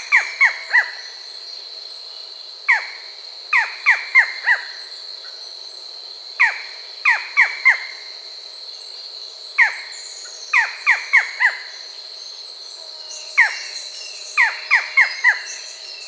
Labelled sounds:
Barred Forest Falcon (Micrastur ruficollis)
- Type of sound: song